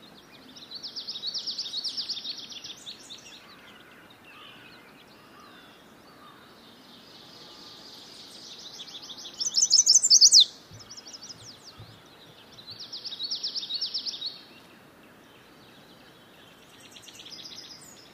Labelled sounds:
Chestnut-sided Warbler (Setophaga pensylvanica)
- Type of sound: song